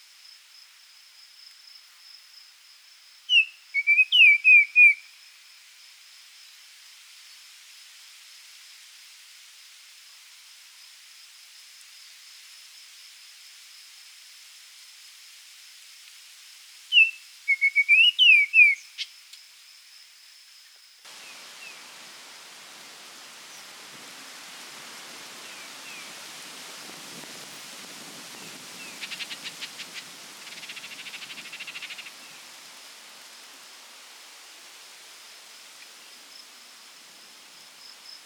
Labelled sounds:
Baltimore Oriole (Icterus galbula)